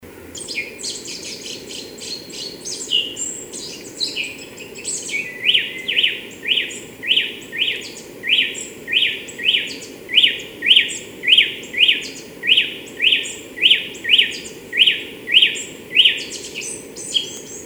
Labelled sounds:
Ochre-breasted Tanager (Chlorothraupis stolzmanni)
- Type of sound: song
- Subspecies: stolzmanni
- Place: Pichincha: ridge between Río Mindo and Río Nambillo, 3 km SE Mindo, Ecuador
- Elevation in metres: 1300
- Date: 1995-08-24 06:20